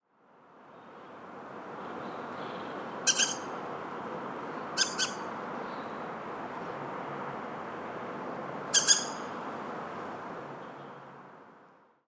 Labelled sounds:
Dusky Thrush (Turdus eunomus)
- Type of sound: call
- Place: Tianlin Community, Shanghai, China
- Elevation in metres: 10
- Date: 2023-02-10 10:35